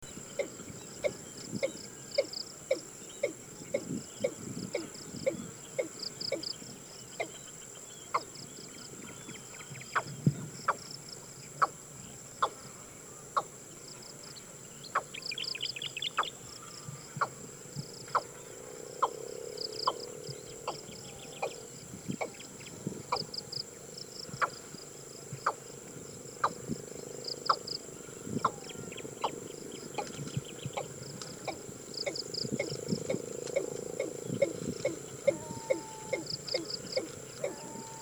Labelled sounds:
Watercock (Gallicrex cinerea)
- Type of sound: song
- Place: Naval, Biliran, Eastern Visayas, Philippines
- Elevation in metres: 20
- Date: 2015-03-15 17:30